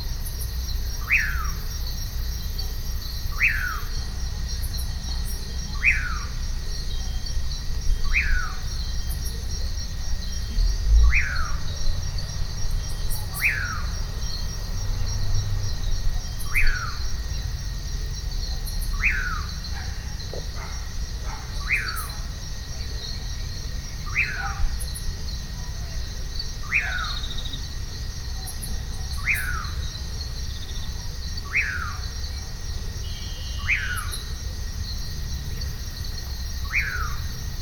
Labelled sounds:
Pauraque (Nyctidromus albicollis)
- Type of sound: song